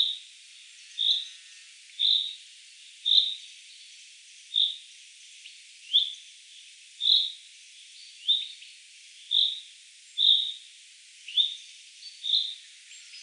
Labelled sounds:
Common Chaffinch (Fringilla coelebs)